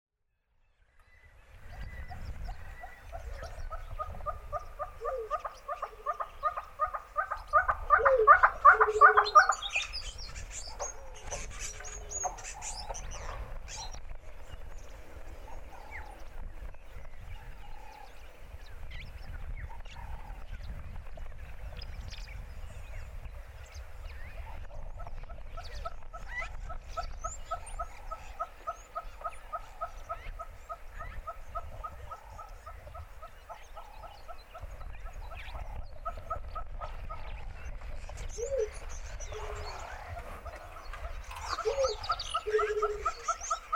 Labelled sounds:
Northern Red-billed Hornbill (Tockus erythrorhynchus)
- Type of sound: call
- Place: Tarangire National Park, Manyara, Tanzania
- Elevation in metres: 1200
- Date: 2011-11-11 07:10